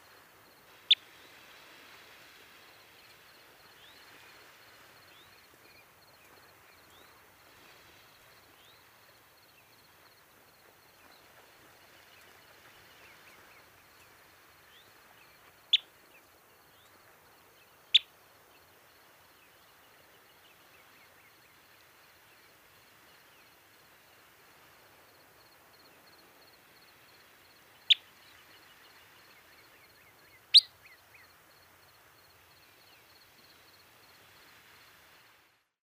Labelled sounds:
Wilson's Plover (Charadrius wilsonia)
- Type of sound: call